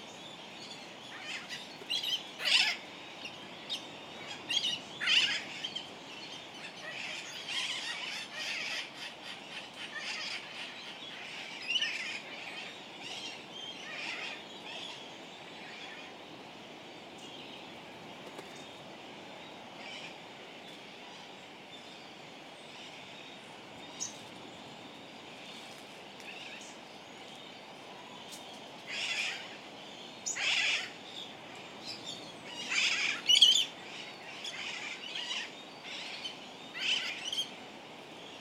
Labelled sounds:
Sooty Tern (Onychoprion fuscatus)
- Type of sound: flight call